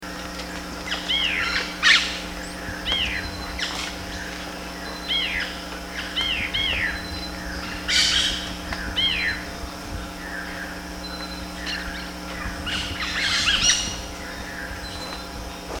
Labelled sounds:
Bonaparte's Parakeet (Pyrrhura lucianii)
- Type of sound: call
- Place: Canutama, Amazonas, Brazil
- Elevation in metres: 90
- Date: 2018-07-08 07:30